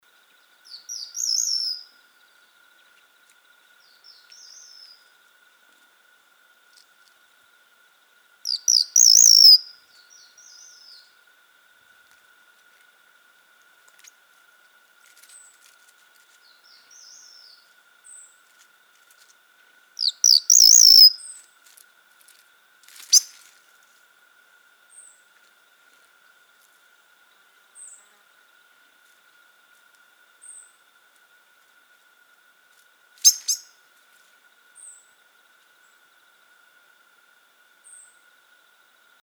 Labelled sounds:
Sulawesi Bush Warbler (Locustella castanea)
- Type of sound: alarm call, song
- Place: Wolo, Kolaka Regency, South East Sulawesi, Indonesia
- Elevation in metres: 2000
- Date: 2018-09-20 10:38
- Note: Novel song type. This could be a new taxon. Playback experiments suggested that this taxon makes two song types, one of which is similar to those from other parts of Sulawesi (e.g. XC601699), the other being this song. It is possible that the two song types are made by different members of a pair, but this requires confirmation